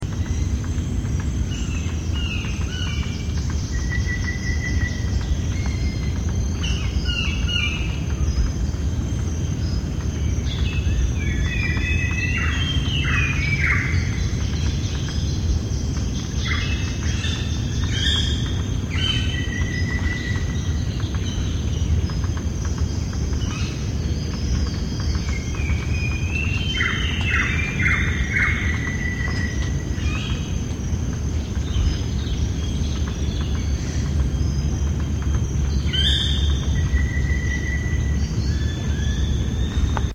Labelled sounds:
Banded Woodpecker (Chrysophlegma miniaceum)
- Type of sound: call, song
- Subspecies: malaccense
- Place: Borneo Rainforest Lodge, Danum Valley, Sabah, Borneo, Malaysia
- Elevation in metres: 150
- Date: 1996-12-24 09:30